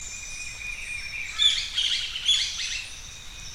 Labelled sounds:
Boat-billed Flycatcher (Megarynchus pitangua)
- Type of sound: call
- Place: Boa Nova humid area, Bahia, Brazil
- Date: 2004-02-06 06:45
- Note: ID certainty 100%. (Archiv. tape 308 side B track 29 seq. B)